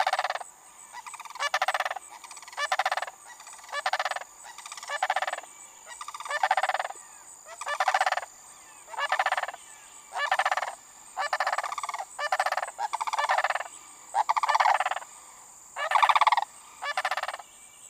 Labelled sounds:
Sandhill Crane (Antigone canadensis)